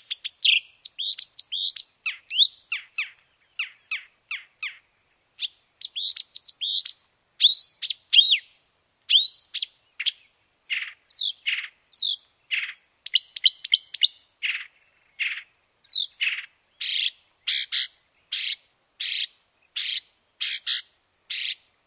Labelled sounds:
Marsh Warbler (Acrocephalus palustris)